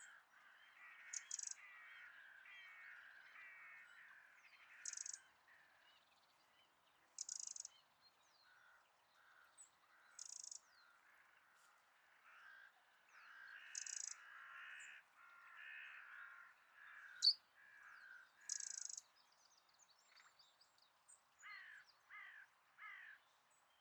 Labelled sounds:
Cetti's Warbler (Cettia cetti)